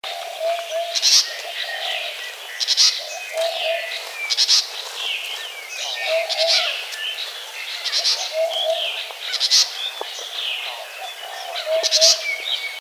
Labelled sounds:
Burmese Shrike (Lanius collurioides)
- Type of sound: song
- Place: Tmat Boey, Preah Vihear Province, Cambodia
- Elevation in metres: 85
- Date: 2009-01-29